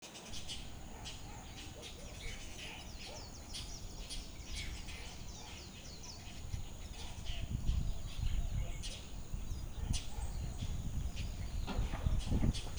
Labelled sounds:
Oriental Dollarbird (Eurystomus orientalis)
- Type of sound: call
- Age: adult
- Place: Dongping Mountain Park, Xiamen, Fujian, China
- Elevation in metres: 200
- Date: 2023-04-26 08:54